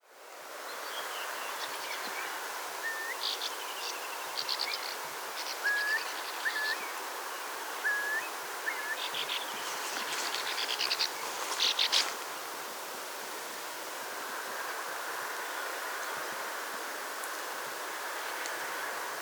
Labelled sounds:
Sand Martin (Riparia riparia)
- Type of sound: call, flight call
- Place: Reipå, Meløy, Nordland, Norway
- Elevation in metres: 0
- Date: 2021-06-07 22:15